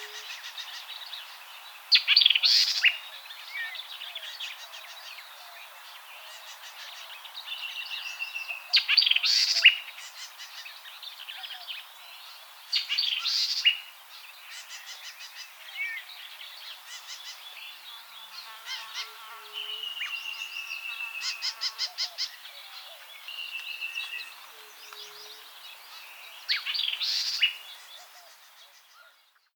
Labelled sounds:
White-eyed Vireo (Vireo griseus)